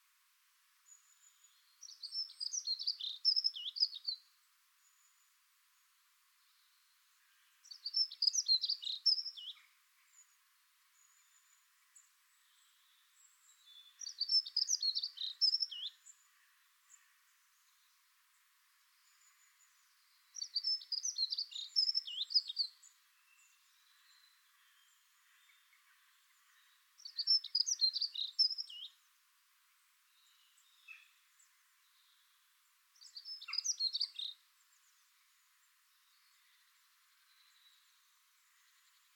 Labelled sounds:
Dunnock (Prunella modularis)
- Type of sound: song
- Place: Pitsford Reservoir -- Scaldwell Bay, United Kingdom
- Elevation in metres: 100
- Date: 2021-02-28 08:30
- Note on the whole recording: - Sunny and still - Amplified, Noise reduction and band filter